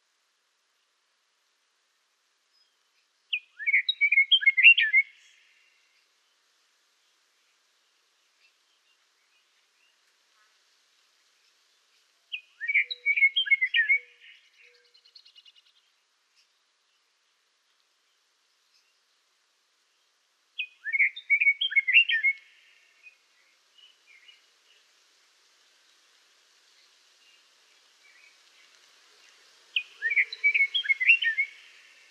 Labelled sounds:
Scott's Oriole (Icterus parisorum)
- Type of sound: song